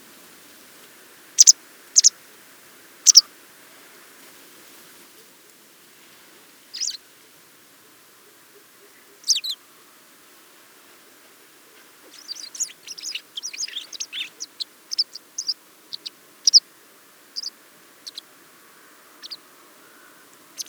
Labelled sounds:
White Wagtail (Motacilla alba)